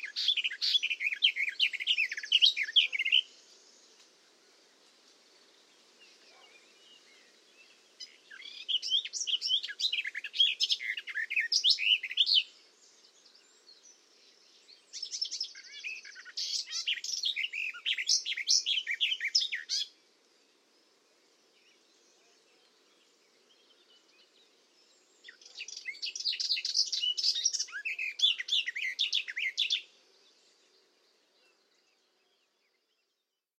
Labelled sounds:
Garden Warbler (Sylvia borin)
- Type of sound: song